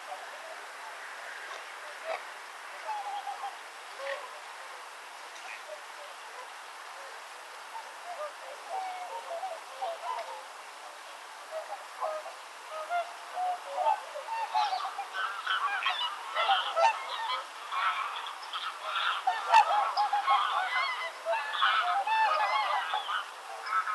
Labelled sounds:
Whooper Swan (Cygnus cygnus)